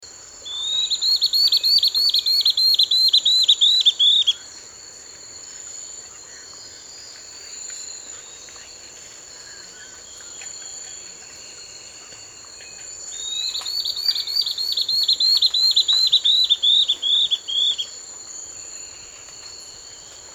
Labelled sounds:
Spotted Antbird (Hylophylax naevioides)
- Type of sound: song
- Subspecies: naevioides
- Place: Playa de Oro, Esmeraldas, Ecuador
- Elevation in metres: 250
- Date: 2010-07-13 09:00